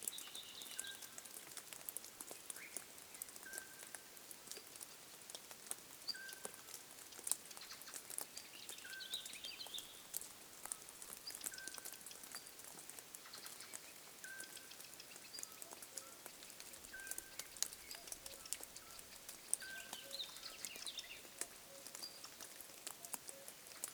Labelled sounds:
European Nightjar (Caprimulgus europaeus)
- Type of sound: song